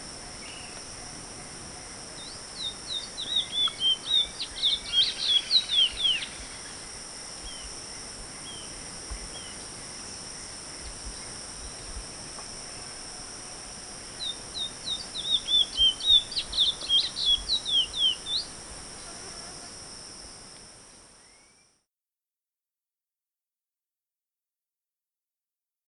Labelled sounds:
Chestnut-bellied Seed Finch (Sporophila angolensis)
- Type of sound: song